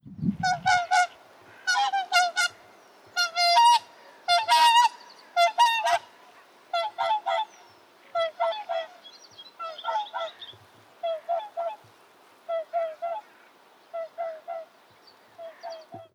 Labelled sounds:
Whooper Swan (Cygnus cygnus)
- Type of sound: call
- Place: Ilmatsalu, Estonia
- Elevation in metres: 30
- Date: 2019-05-06 10:00